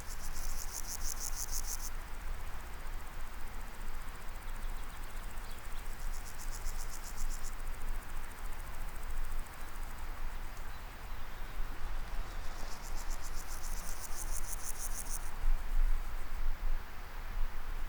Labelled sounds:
Pseudochorthippus montanus
- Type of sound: calling song